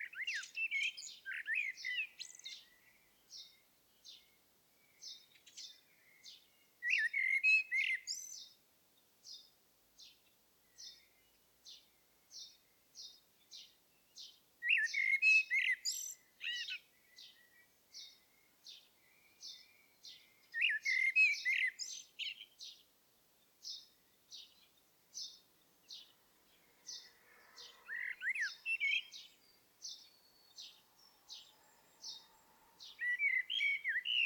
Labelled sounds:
Common Blackbird (Turdus merula)
- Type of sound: song